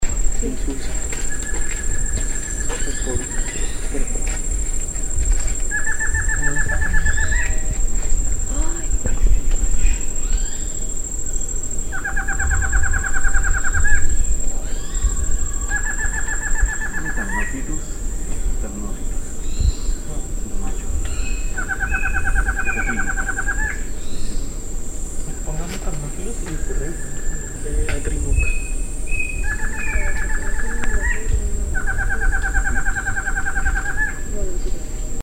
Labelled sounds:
Black-crowned Antshrike (Thamnophilus atrinucha)
- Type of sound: song
- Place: Bahía Solano, Choco, Colombia
- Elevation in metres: 20
- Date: 2012-11-22 08:30